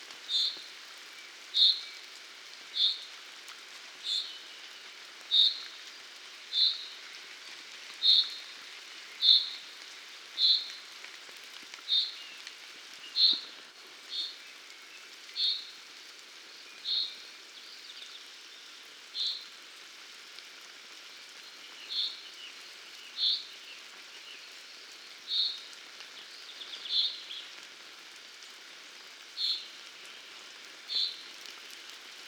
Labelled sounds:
Common Chaffinch (Fringilla coelebs)
- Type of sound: call, raincall
- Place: Le Reposoir, Haute-Savoie, Auvergne-Rhône-Alpes, France
- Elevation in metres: 1800
- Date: 2020-06-06 17:00
- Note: Under the rain !